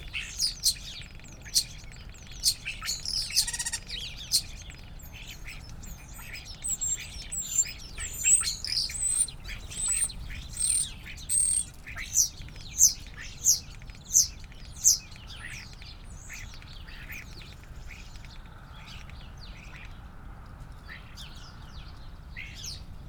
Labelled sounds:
Common Starling (Sturnus vulgaris)